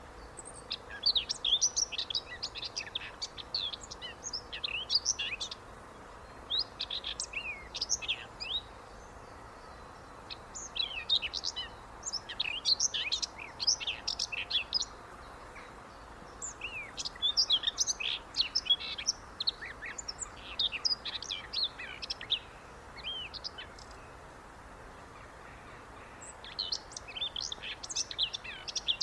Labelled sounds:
Common Whitethroat (Curruca communis)